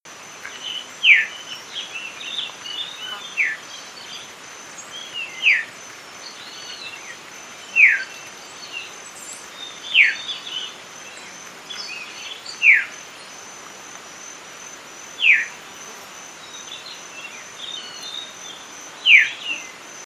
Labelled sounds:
Veery (Catharus fuscescens)
- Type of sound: song
- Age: adult
- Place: Setor Samambaia, mata seca, perto da UFG-Agronomia, Goiânia-Goiás, Brazil
- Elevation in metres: 750
- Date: 2020-11-23 6:10